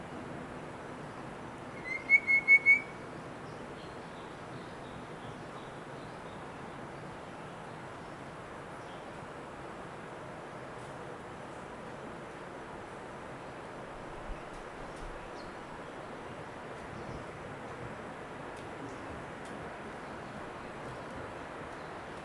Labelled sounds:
Rufous-capped Babbler (Cyanoderma ruficeps)
- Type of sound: song
- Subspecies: praecognita
- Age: adult
- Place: Taiwan, Nantou County, Taiwan Province
- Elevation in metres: 260
- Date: 2021-03-04 08:36
- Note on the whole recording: Typical 5-noted song between 2,000-3,000 Hz from an individual with only 2-3 m from the recorder